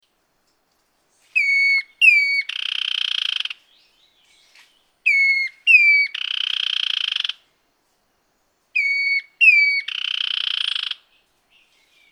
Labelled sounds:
Eastern Woodhaunter (Automolus subulatus)
- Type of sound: song
- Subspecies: subulatus
- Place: Ecuador Santa Cecilia track, above Paquisha, Zamora-Chinchipe, Ecuador
- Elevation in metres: 1650
- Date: 2012-04-06 07:00